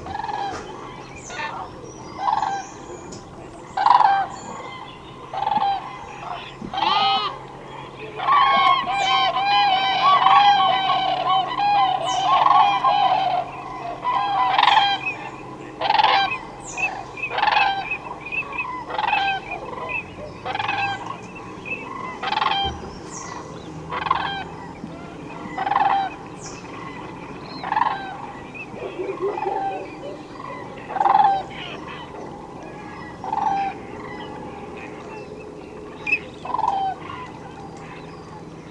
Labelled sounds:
Common Crane (Grus grus)
- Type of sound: call